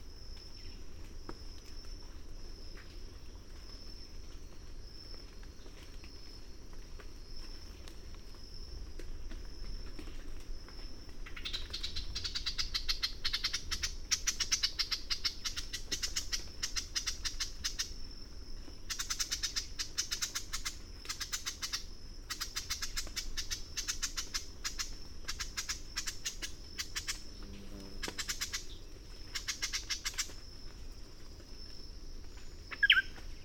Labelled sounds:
Long-billed Wren (Cantorchilus longirostris)